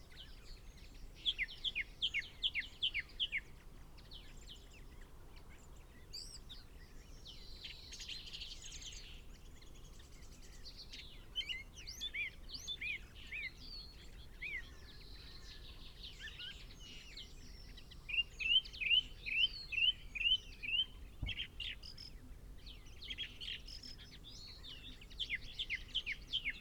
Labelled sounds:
Song Thrush (Turdus philomelos)
- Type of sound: song